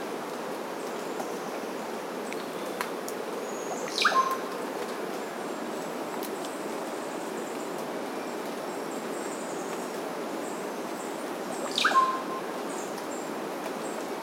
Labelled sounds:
Russet-backed Oropendola (Psarocolius angustifrons)
- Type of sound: call